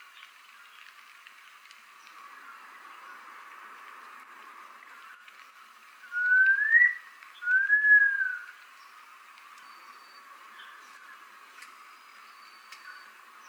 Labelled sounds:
Barred Puffbird (Nystalus radiatus)
- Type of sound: song